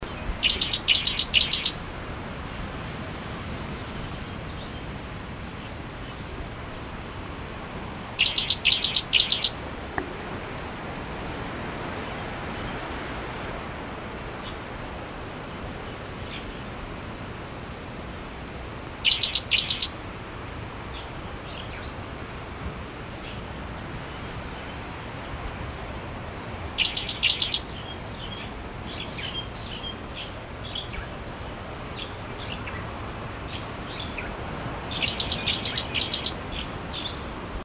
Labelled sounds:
Woodpecker Finch (Camarhynchus pallidus)
- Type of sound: song
- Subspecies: striatipecta
- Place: Galápagos: San Cristobal: Cerro Tijereta, Ecuador
- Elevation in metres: 60
- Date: 2022-03-09 13:01